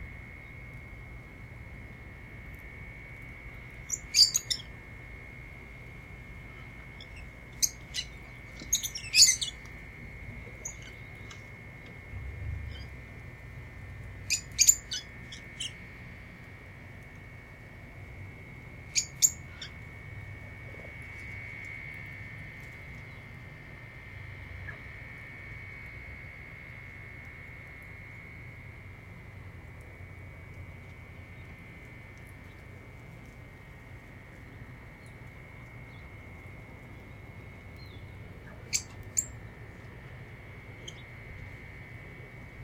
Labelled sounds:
Rosy-faced Lovebird (Agapornis roseicollis)
- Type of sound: call